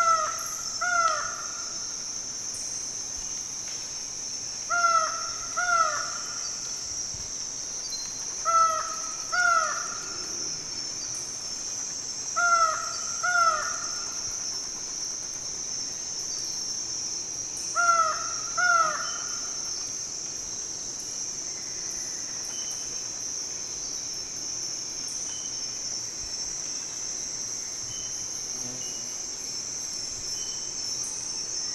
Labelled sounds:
Lined Forest Falcon (Micrastur gilvicollis)